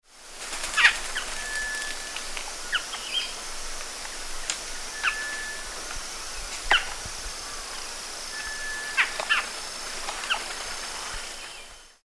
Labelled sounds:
Azure-naped Jay (Cyanocorax heilprini)
- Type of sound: chamado
- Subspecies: hafferi
- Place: Linha C-30, Brazil
- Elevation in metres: 100
- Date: 2018-08-04 08:15